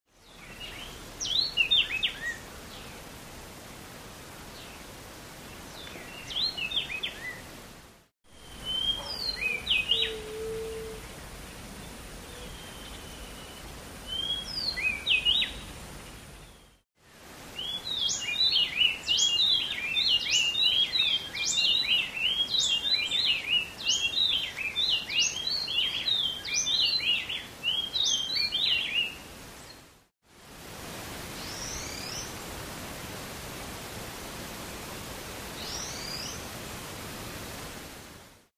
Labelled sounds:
Spot-breasted Wren (Pheugopedius maculipectus)
- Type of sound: call, duet, song
- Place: Lamanai Outpost Lodge, Belize
- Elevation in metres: 20
- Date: 2011-03-31